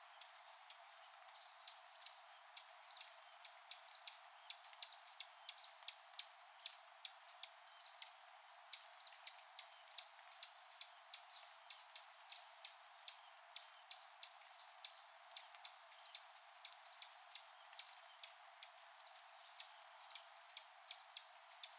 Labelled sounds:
Long-tailed Sabrewing (Pampa excellens)